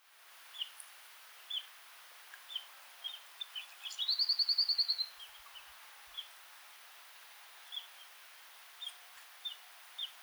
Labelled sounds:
Senegal Eremomela (Eremomela pusilla)
- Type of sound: call
- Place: Forêt de Sangako, Toubacouta, Senegal
- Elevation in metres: 20
- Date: 2017-11-25 16:00
- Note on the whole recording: Soft contact calls of two types, by 2-3 birds while feeding